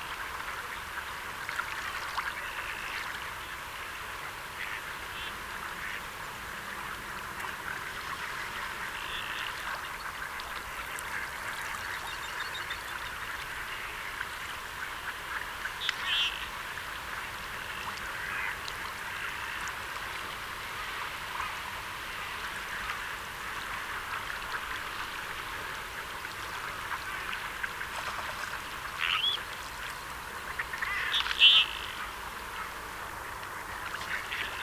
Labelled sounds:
Common Goldeneye (Bucephala clangula)
- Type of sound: song